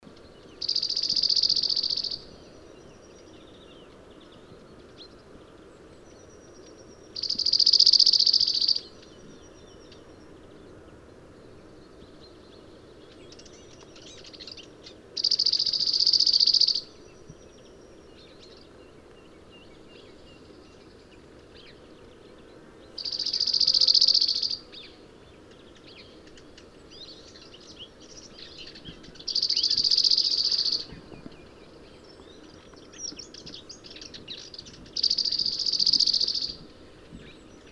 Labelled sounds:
Cirl Bunting (Emberiza cirlus)
- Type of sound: song
- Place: Santa Maria de les Esglésies, El Bages, Catalunya, Spain
- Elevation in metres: 480
- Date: 2018-04-03 11:00